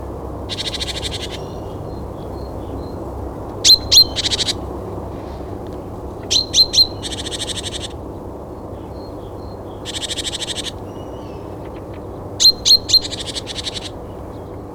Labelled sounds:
Great Tit (Parus major)
- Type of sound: call
- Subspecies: newtoni
- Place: Fairburn Ings, North Yorkshire, England, United Kingdom
- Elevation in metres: 10
- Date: 1995-12-24
- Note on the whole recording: Great tit call ... not filtered ... parabolic ... background noise ... downloaded in mono ... cassette to reel to reel ... to SDHC ... recorded early morning